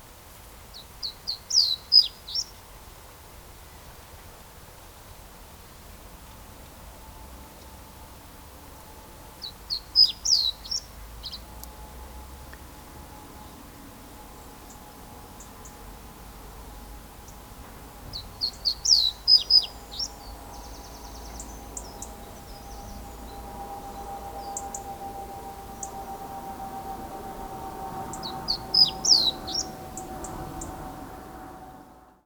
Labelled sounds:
Common Reed Bunting (Emberiza schoeniclus)
- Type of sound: song